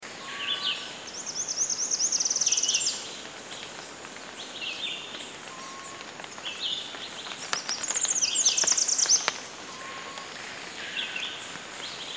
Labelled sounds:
Tropical Parula (Setophaga pitiayumi)
- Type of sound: call, song
- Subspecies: pitiayumi
- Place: Almeirim/Pará, Brazil
- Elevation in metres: 80
- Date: 2011-07-18 16:30